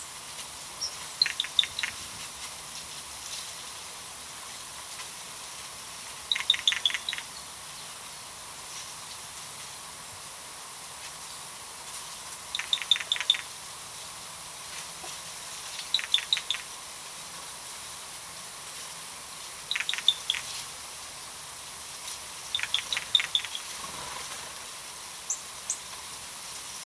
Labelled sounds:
Blue Jay (Cyanocitta cristata)
- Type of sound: call